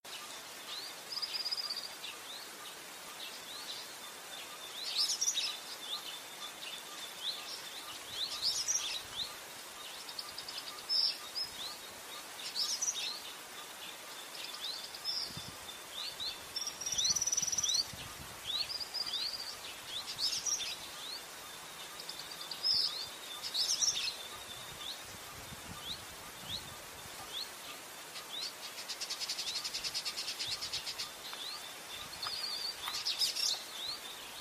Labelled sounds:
Dusky Indigobird (Vidua funerea)
- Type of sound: call
- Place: Graaff-Reinet, Western District, Eastern Cape, South Africa
- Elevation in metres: 800
- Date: 2017-02-12 07:30
- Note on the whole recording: Male bird seen calling from a dead tree in the early morning in mid summer